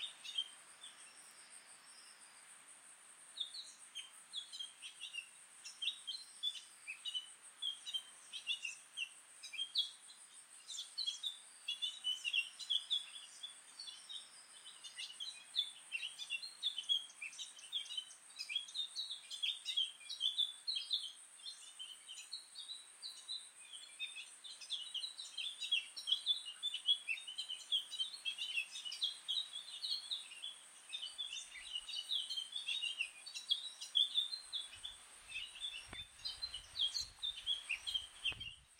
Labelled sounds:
Carmelite Sunbird (Chalcomitra fuliginosa)
- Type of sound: song